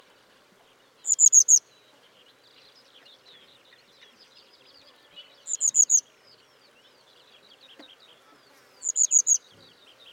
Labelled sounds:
Eastern Yellow Wagtail (Motacilla tschutschensis)
- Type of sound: song
- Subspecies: macronyx
- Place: Dashinchilen, Bulgan, Mongolia
- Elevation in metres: 950
- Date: 2018-06-19 12:30